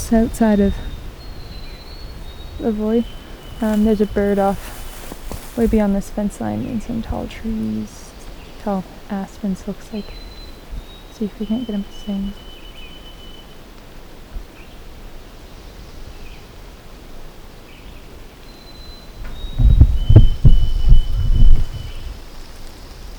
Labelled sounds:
White-throated Sparrow (Zonotrichia albicollis)
- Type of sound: song